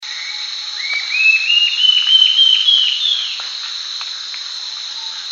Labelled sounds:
Olivaceous Woodcreeper (Sittasomus griseicapillus)
- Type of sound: song
- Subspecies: amazonus
- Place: El Para, east of Archidona, Napo, Ecuador
- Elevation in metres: 750
- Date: 2002-06-21 10:30